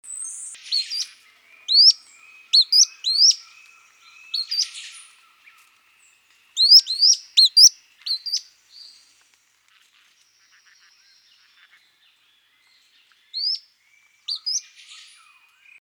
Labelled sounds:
Grey-bellied Spinetail (Synallaxis cinerascens)
- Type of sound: song
- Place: Intervales State Park. Residential area, Brazil
- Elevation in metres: 850
- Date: 2002-08-12 07:20
- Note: montane forest edge - 2 birds singing